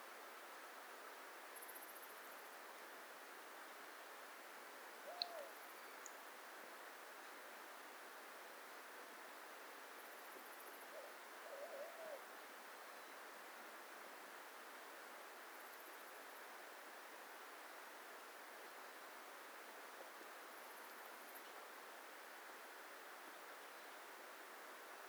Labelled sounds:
Tawny Owl (Strix aluco)
- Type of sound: song